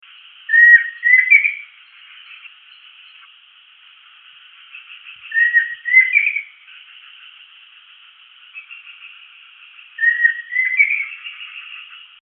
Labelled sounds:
Hook-billed Kingfisher (Melidora macrorrhina)
- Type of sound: song
- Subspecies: jobiensis
- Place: Nimbokrang, Indonesia
- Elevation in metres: 40
- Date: 2009-07-30